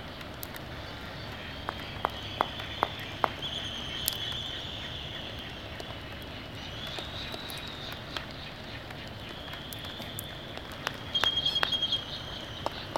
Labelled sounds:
Laysan Albatross (Phoebastria immutabilis)